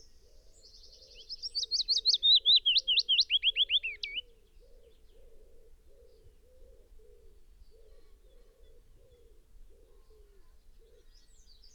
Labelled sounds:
Willow Warbler (Phylloscopus trochilus)
- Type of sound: song